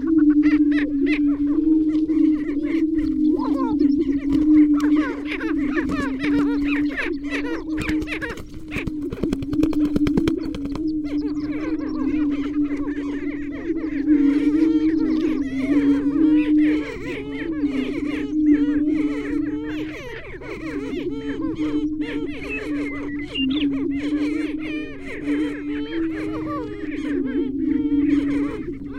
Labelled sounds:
Greater Prairie Chicken (Tympanuchus cupido)
- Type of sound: display